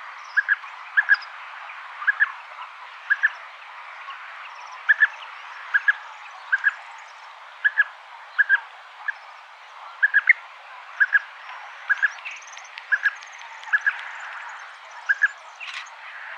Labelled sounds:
European Bee-eater (Merops apiaster)